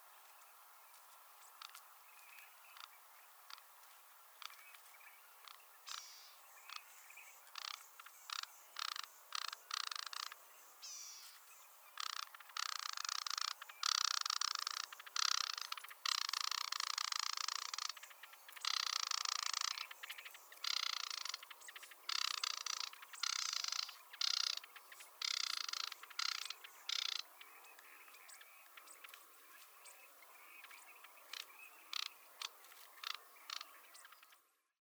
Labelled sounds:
Wrentit (Chamaea fasciata)
- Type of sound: call